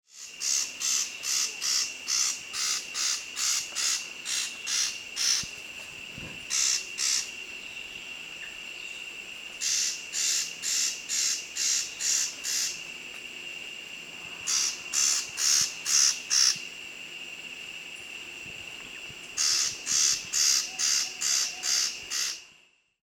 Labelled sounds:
Riverside Wren (Cantorchilus semibadius)
- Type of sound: scold
- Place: Carara NP, Puntarenas Prov., Costa Rica
- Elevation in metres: 50
- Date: 2010-03-23 11:24
- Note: Lots of cicada noise!